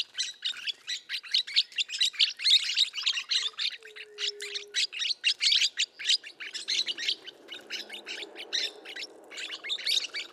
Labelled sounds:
Mexican Parrotlet (Forpus cyanopygius)
- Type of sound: call